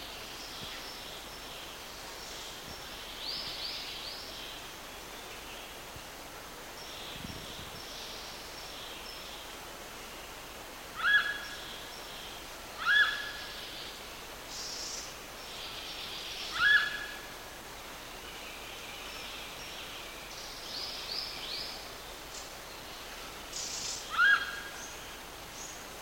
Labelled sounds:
Austen's Brown Hornbill (Anorrhinus austeni)
- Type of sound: call